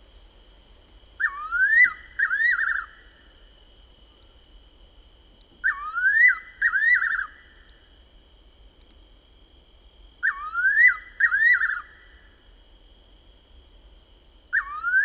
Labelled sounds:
Fiery-necked Nightjar (Caprimulgus pectoralis)
- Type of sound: song